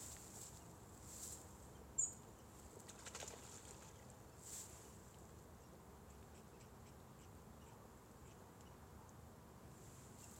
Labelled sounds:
Water Rail (Rallus aquaticus)
- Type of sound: call